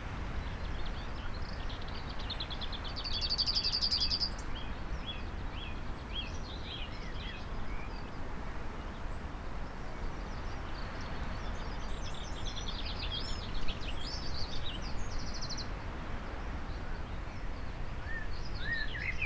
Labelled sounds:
Common Blackbird (Turdus merula)